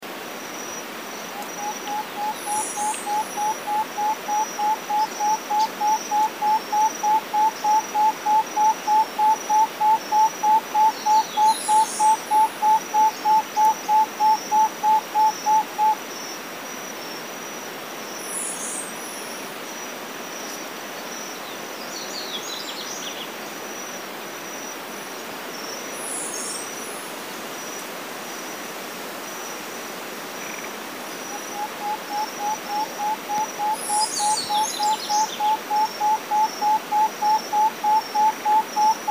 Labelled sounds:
Spotted Bamboowren (Psilorhamphus guttatus)
- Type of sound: song
- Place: Serra do Gandarela, Santa Bárbara, Minas Gerais, Brazil
- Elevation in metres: 1200
- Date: 2012-02-02 08:12